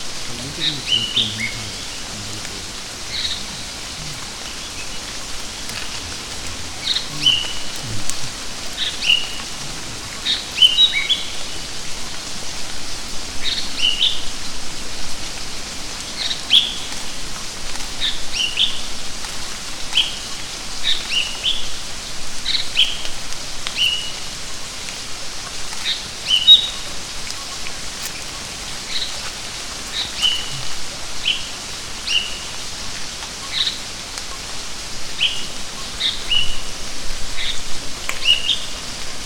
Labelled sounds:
Chestnut Bulbul (Hemixos castanonotus)
- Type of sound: call